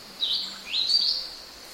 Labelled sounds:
Citrine Canary-flycatcher (Culicicapa helianthea)
- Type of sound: song
- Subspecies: helianthea
- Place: Gunung Ambang, Sulawesi, Indonesia
- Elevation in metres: 1300
- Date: 2013-09-24 09:00